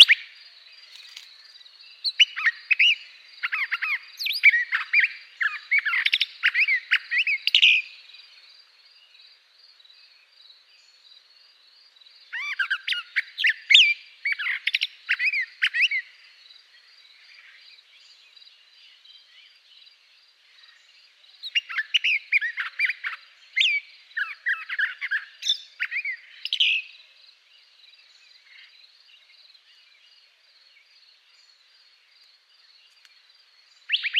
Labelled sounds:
Curve-billed Thrasher (Toxostoma curvirostre)
- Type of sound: song